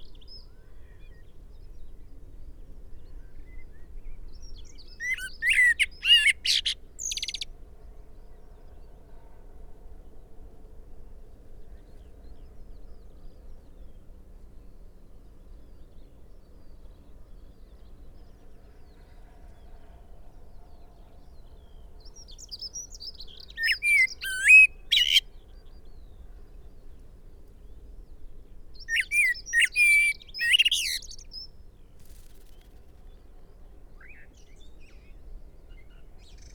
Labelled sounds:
Common Blackbird (Turdus merula)
- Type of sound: song